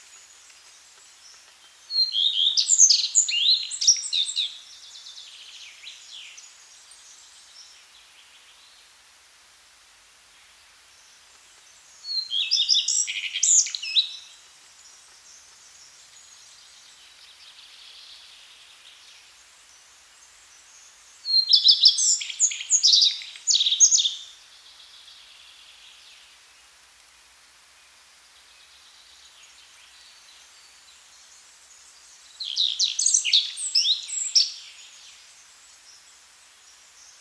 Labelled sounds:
Common Redstart (Phoenicurus phoenicurus)
- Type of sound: song
- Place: Zagreb, City of Zagreb, Croatia
- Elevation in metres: 220
- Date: 2022-04-23 10:41